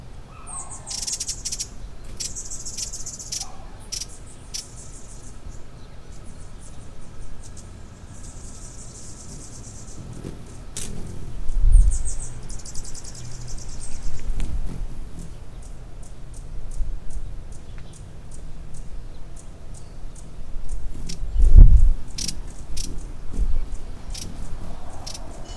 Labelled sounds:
Broad-billed Hummingbird (Cynanthus latirostris)
- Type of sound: call
- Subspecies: magicus
- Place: 3919 N Vine Ave, Tucson, Arizona, United States
- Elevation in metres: 700
- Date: 2011-02-03 12:00